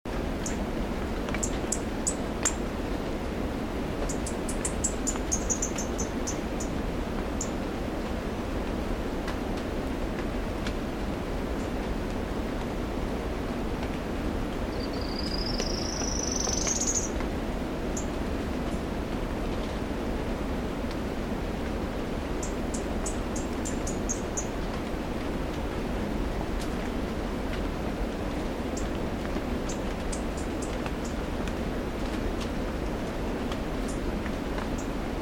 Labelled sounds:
Three-striped Warbler (Basileuterus tristriatus)
- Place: PNN Cueva de los Guácharos, Colombia
- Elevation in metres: 1810
- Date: 2001-01-11